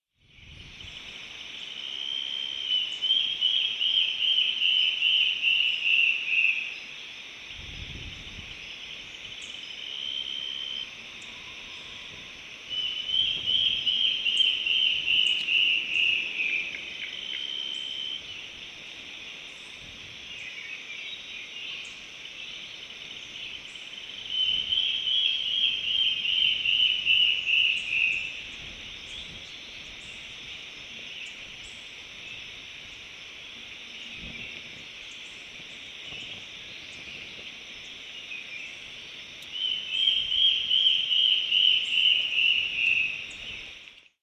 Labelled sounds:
Black-faced Antbird (Myrmoborus myotherinus)
- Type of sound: song
- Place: Tarapoto tunnel road, San Martín, Peru
- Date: 2008-01-02 17:15
- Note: ID certainty 100%. (Archiv. tape 525 side A track 93 seq. A)